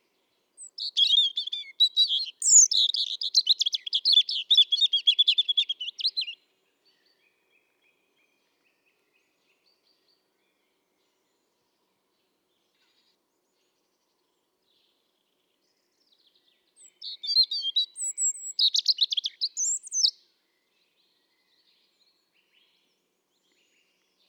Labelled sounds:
European Robin (Erithacus rubecula)
- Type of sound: song